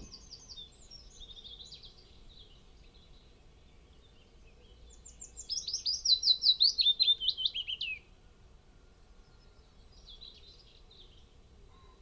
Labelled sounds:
Willow Warbler (Phylloscopus trochilus)
- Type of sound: song